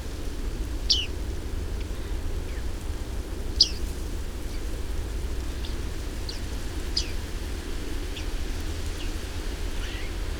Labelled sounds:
Bearded Reedling (Panurus biarmicus)